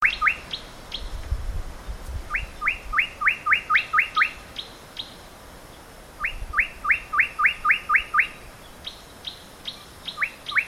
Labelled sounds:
Olive Bushshrike (Chlorophoneus olivaceus)
- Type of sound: call
- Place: George Municipality (near Wilderness), South Cape DC, Western Cape, South Africa
- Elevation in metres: 120
- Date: 2020-01-29 09:00